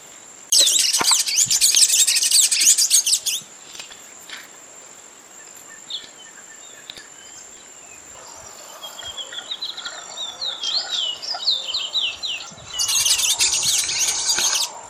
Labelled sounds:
Black-capped Warbling Finch (Microspingus melanoleucus)
- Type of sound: song
- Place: Miranda, Mato Grosso do Sul, Brazil
- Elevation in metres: 130
- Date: 2019-03-04 9:30